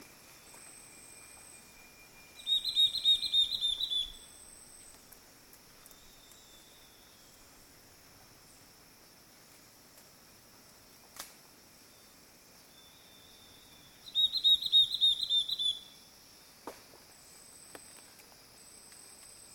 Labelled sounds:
Ferruginous-backed Antbird (Myrmoderus ferrugineus)
- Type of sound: song
- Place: Reserve Naturelle Regionale Tresor, Roura, French Guiana
- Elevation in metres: 240
- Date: 2012-09-08 09:56